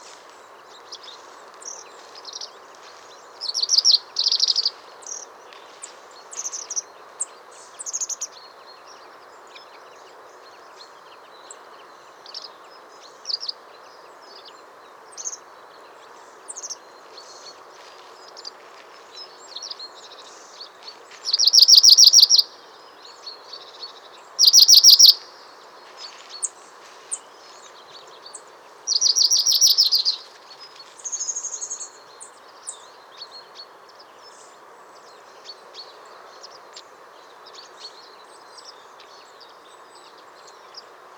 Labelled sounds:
Cirl Bunting (Emberiza cirlus)